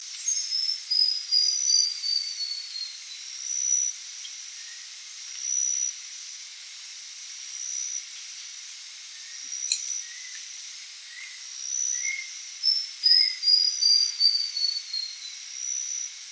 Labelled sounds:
Cinnamon Neopipo (Neopipo cinnamomea)
- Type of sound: song
- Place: Kourou, piste de la Montagne Plomb, French Guiana
- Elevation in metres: 10
- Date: 2018-10-14 11:30